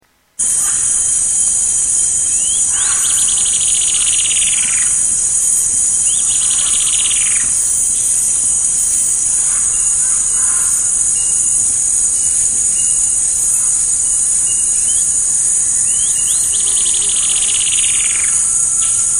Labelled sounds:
Bluish-slate Antshrike (Thamnomanes schistogynus)
- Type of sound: song
- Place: Sachavacayoc Lodge, Tambopata, Peru
- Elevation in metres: 270
- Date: 2003-10-02 16:30